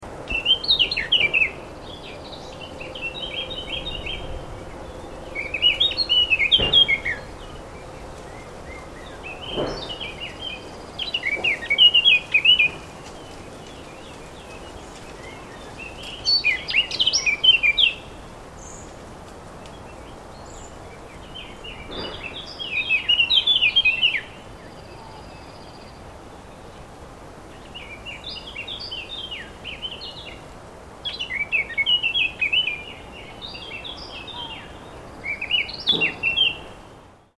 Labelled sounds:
Eurasian Blackcap (Sylvia atricapilla)
- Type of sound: duet, song
- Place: Enseada de Espiñeiro, Arousa, Pontevedra, Galicia, Spain
- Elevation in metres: 0
- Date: 2021-07-10 10:00